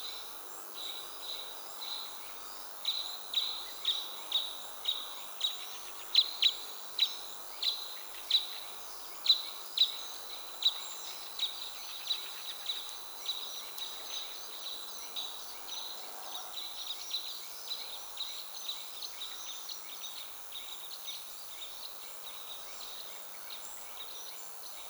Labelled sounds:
Red Crossbill (Loxia curvirostra)
- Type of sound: call, flight call
- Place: Hov, Uppsala, Uppsala län, Sweden
- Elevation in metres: 30
- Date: 2021-10-30 10:34